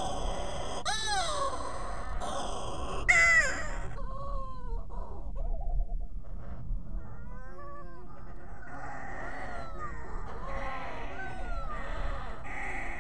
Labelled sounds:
Yelkouan Shearwater (Puffinus yelkouan)